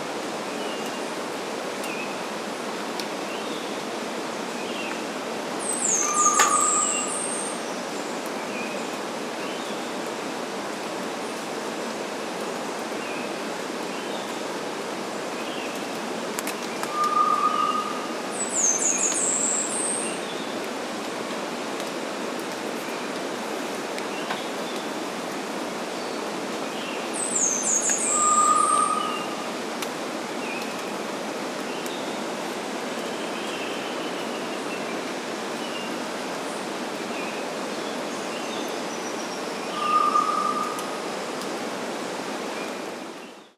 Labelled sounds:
Grey Tinamou (Tinamus tao)
- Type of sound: song